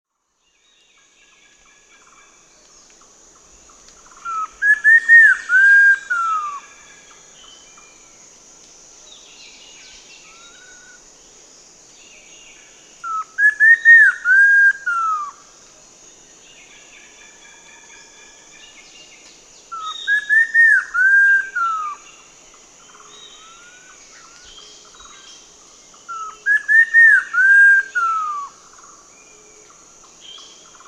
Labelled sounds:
Black-throated Wren-Babbler (Turdinus atrigularis)
- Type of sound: song
- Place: Danum Valley, Sabah, Borneo, Malaysia
- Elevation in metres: 300